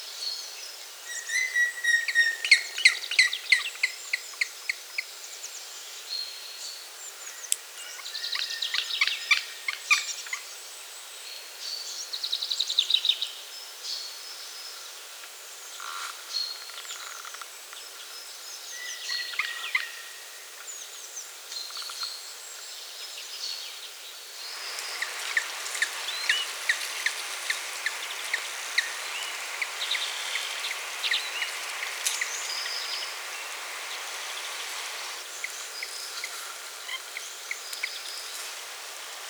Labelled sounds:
Grey-headed Woodpecker (Picus canus)
- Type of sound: alarm call, song
- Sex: female
- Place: Włodawa (near Żłobek), włodawski, lubelskie, Poland
- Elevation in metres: 160
- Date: 2019-03-21 09:00